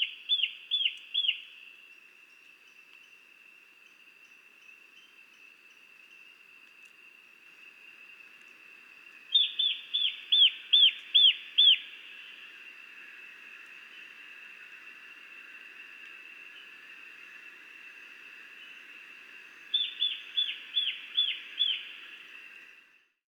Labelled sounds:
Black-headed Antbird (Percnostola rufifrons)
- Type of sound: song